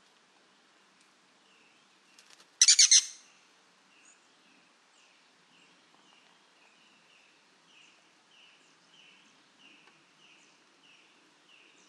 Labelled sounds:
Chestnut-winged Cuckoo (Clamator coromandus)